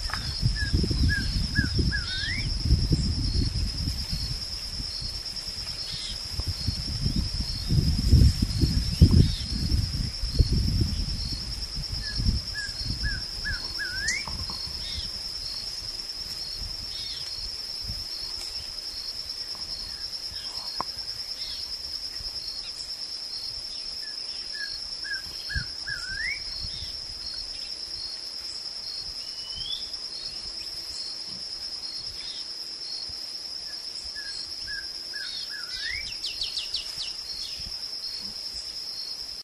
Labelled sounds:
Watkins's Antpitta (Grallaria watkinsi)
- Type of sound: song